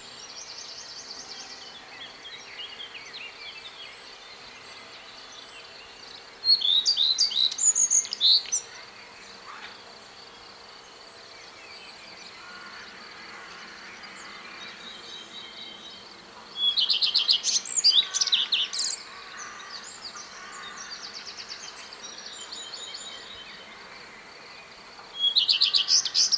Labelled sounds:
Common Redstart (Phoenicurus phoenicurus)
- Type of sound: song